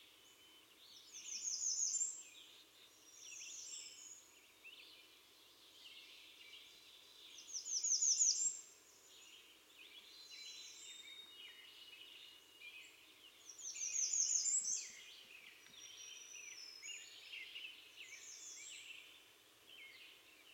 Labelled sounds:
American Redstart (Setophaga ruticilla)
- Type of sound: song